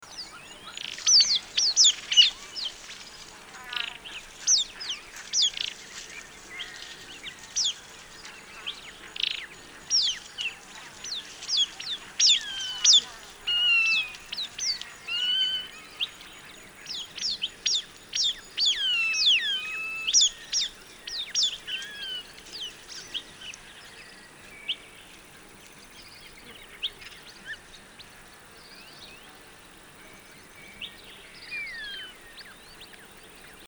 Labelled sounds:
Banded Quail (Philortyx fasciatus)
- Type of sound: call
- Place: Paso del Zarco Road, Colima, Mexico
- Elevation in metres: 480
- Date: 2015-05-30 19:10
- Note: various calls from some of the same covey as in XC255913